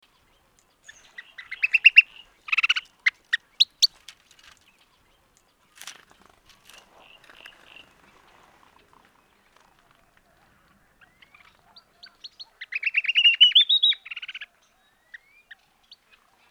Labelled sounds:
Banded Parisoma (Curruca boehmi)
- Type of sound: call
- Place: Negele - Filtu Road, 32 km east of Negele, Ethiopia
- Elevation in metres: 1200
- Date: 2015-01-04 10:35
- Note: calls in response to playback from the same birds as in XC266657